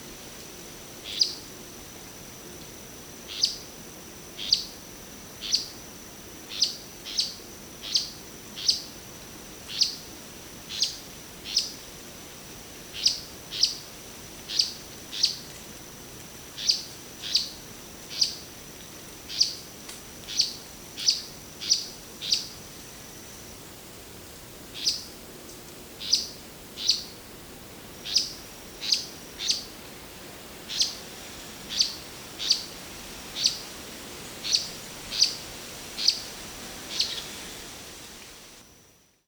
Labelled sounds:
Dusky-tailed Antbird (Drymophila malura)
- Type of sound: alarm call
- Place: Campo Mourão, Paraná, Brazil
- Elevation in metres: 650
- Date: 2016-05-08 09:00